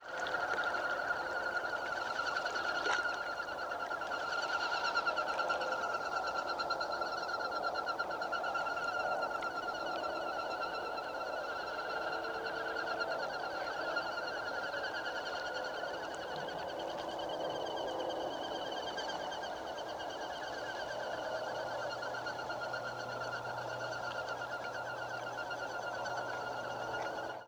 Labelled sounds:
Common Goldeneye (Bucephala clangula)
- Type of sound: wing beats
- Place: Sörmjöle, Umeå, Västerbottens län, Sweden
- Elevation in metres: 0
- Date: 2019-10-21 11:00